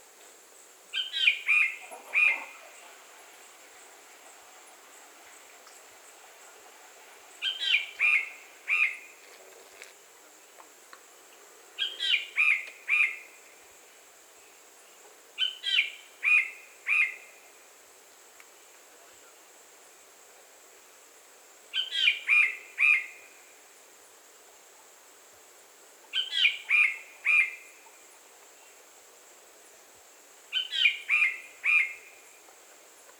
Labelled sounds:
Fork-tailed Drongo (Dicrurus adsimilis)
- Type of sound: song
- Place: Gede (near Watamu), Malindi, Kilifi County, Kenya
- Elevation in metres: 10
- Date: 2022-04-22 04:00
- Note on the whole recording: dawn song of same bird and with consistent song motive as XC756266